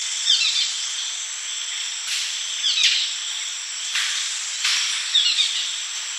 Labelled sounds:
Long-winged Antwren (Myrmotherula longipennis)
- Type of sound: call
- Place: Kourou, Eaux-Claires, French Guiana
- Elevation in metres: 10
- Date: 2018-03-20 10:30